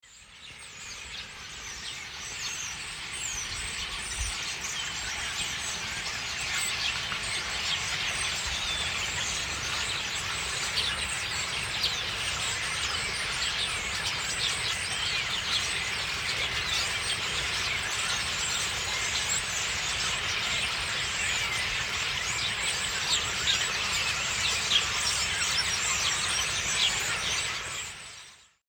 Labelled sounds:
Common Starling (Sturnus vulgaris)
- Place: Tashyne, Berezans'kyi district, Mykolaivs'ka oblast, Ukraine
- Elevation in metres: 0
- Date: 2021-09-16 13:30
- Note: Flock of approx. 700+ birds in the lake shore reeds